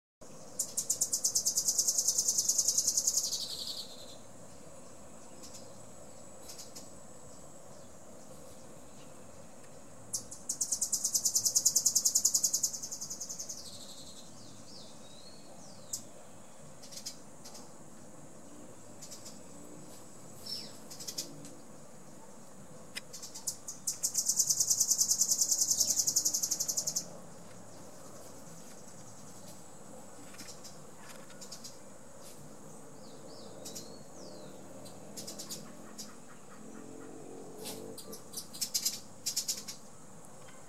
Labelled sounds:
Golden-hooded Tanager (Stilpnia larvata)
- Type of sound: song
- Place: Pérez Zeledón, San José, Costa Rica
- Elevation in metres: 700
- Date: 2015-01-02 17:00